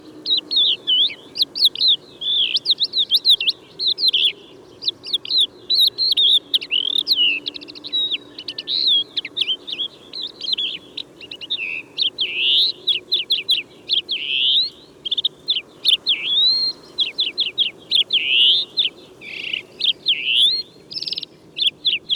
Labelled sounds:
Crested Lark (Galerida cristata)
- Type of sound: song
- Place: Kārklu iela, Liepāja, Latvia
- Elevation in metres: 0
- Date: 2007-04-09 06:24